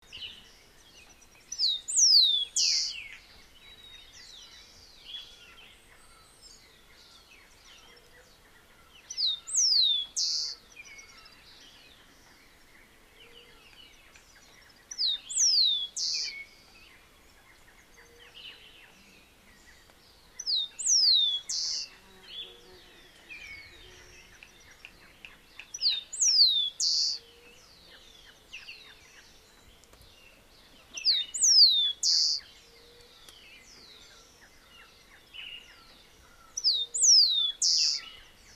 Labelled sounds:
Rufous-collared Sparrow (Zonotrichia capensis)
- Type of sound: song
- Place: Colombia RNA El Dorado, Sierra de Santa Marta, Magdalena, Colombia
- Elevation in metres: 1900
- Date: 2010-02-09 07:30